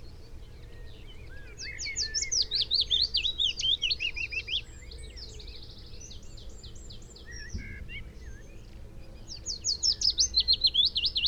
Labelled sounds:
Willow Warbler (Phylloscopus trochilus)
- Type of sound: song